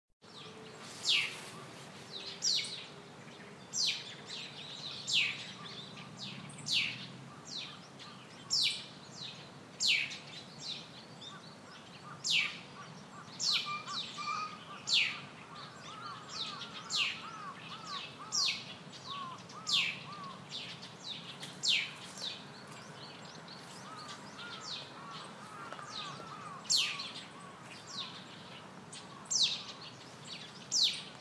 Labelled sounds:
White-browed Laughingthrush (Pterorhinus sannio)
- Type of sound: call
- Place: Maebashi-shi, Gunma-ken, Japan
- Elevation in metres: 110
- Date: 2015-04-22 11:30